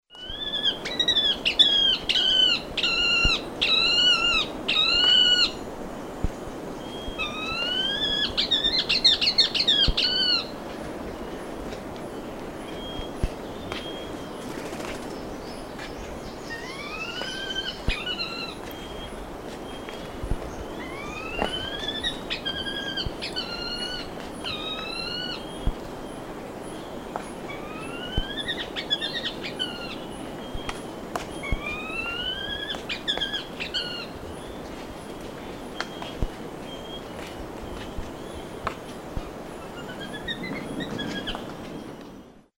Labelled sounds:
Greater Scythebill (Drymotoxeres pucheranii)
- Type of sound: call
- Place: Napo: upper Cordillera de los Huacamayos, Ecuador
- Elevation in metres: 2250